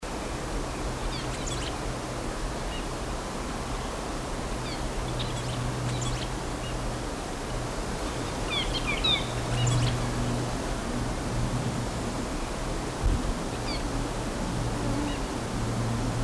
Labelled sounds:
Chestnut-breasted Chlorophonia (Chlorophonia pyrrhophrys)
- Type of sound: song
- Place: Finca La Selva (Quebrada San Jose), sobre Toche, Cajamarca, Tolima, Colombia
- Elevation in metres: 2600
- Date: 1998-07-16 13:20